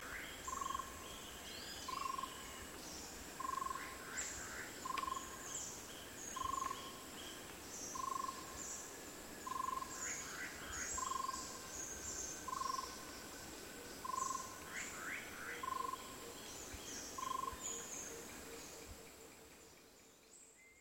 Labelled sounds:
Red-rumped Tinkerbird (Pogoniulus atroflavus)
- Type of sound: song
- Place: Parc National du Banco, Ivory Coast
- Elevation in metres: 30
- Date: 2018-01-29 11:00
- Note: Trill sound, less often heard than the 'pop' one